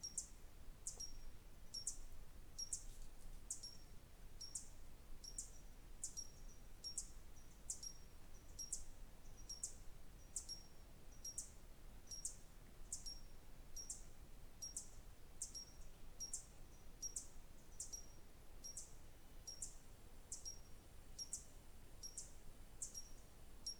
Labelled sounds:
Lesser Violetear (Colibri cyanotus)
- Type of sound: song